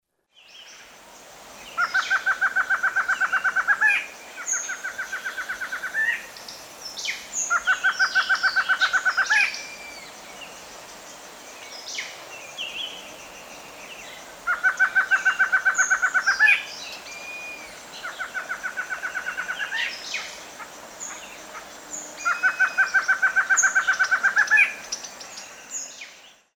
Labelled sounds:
Black-crowned Antshrike (Thamnophilus atrinucha)
- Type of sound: duet
- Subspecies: atrinucha
- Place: Esmeraldas: Playa de Oro, village and vicinity, Río Santiago, Ecuador
- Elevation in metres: 60
- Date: 1997-03-06